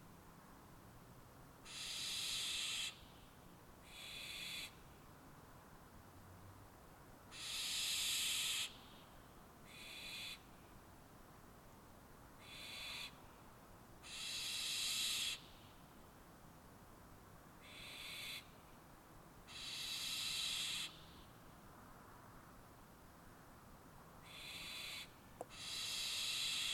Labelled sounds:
Western Barn Owl (Tyto alba)